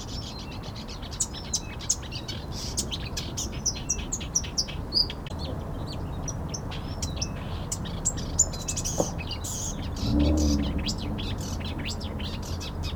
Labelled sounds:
Marsh Warbler (Acrocephalus palustris)
- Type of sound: song